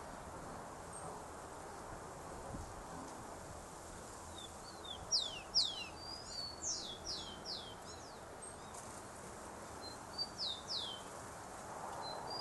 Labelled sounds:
Rufous-collared Sparrow (Zonotrichia capensis)
- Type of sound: song